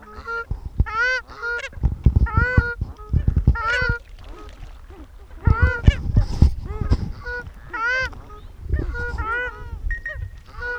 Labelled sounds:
South African Shelduck (Tadorna cana)
- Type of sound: call
- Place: Torbek dam, Bloemfontein, South Africa
- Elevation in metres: 1500
- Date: 2024-05-01 09:30